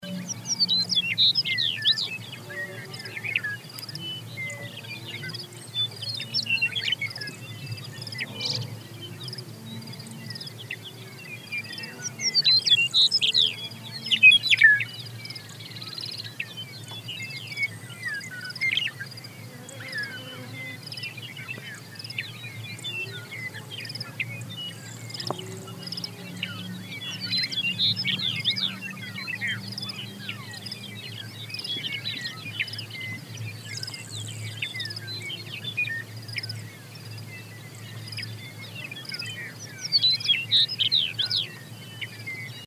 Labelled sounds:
Chestnut-collared Longspur (Calcarius ornatus)
- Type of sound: song
- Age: adult
- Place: CR 45/114 in Pawnee Grasslands, Weld County, Colorado, United States
- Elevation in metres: 1600
- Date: 2018-06-06 06:24